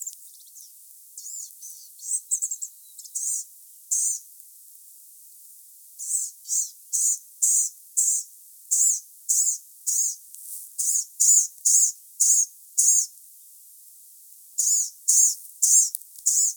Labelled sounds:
Blue-grey Gnatcatcher (Polioptila caerulea)
- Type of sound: alarm call, song
- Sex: male
- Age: adult
- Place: Pahrump, Nye County, Nevada, United States
- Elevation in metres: 1800
- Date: 2023-06-03 05:14